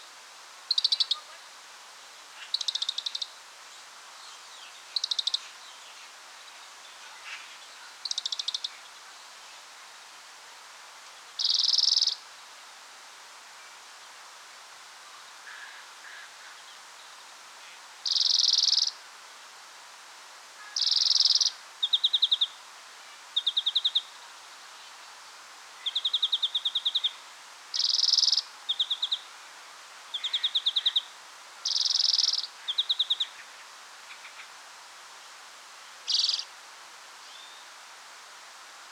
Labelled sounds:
Grey-capped Greenfinch (Chloris sinica)
- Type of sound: song